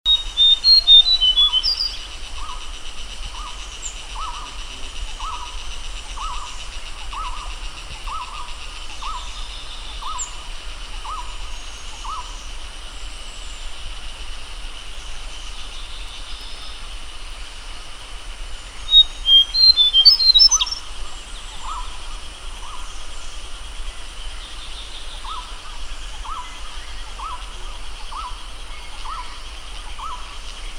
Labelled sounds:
Lesser Shortwing (Brachypteryx leucophris)
- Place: Shemgang, Bhutan
- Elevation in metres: 1200
- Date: 2010-01-05